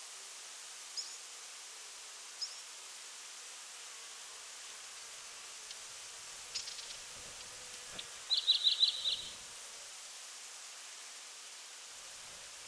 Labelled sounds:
Sulphur-bellied Warbler (Phylloscopus griseolus)
- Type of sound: song